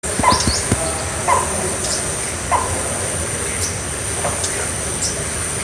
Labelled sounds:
Blue-bearded Bee-eater (Nyctyornis athertoni)
- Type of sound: call
- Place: Kerala Police Acaemy Campus, Ramavarmapuram, Thrissur, Kerala, India
- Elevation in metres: 50
- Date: 2016-11-29 09:00
- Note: Habitat is degraded type Semi-evergreen forest patches and well wooded campus interspersed with buildings. The bird was perching on a bare branch of tree approx 10 meters high from the ground. Weather - misty morning with sunlight. bird was basking in morning light